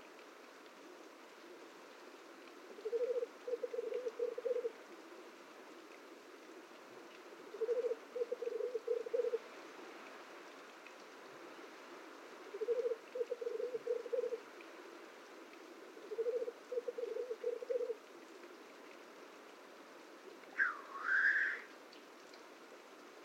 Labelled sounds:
Black Grouse (Lyrurus tetrix)
- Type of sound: song